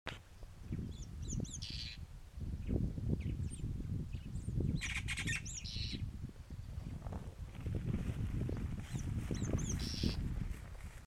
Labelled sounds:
Rattling Cisticola (Cisticola chiniana)
- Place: Negele, road to Liben plains, Ethiopia
- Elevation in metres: 1600
- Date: 2020-12-05 08:00